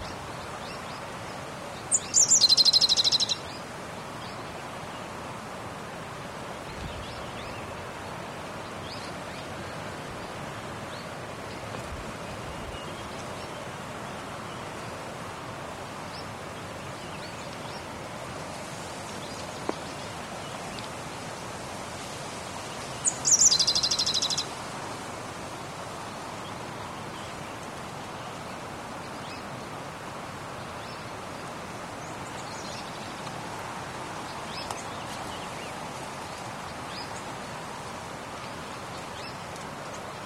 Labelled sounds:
Pale-headed Brushfinch (Atlapetes pallidiceps)
- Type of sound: song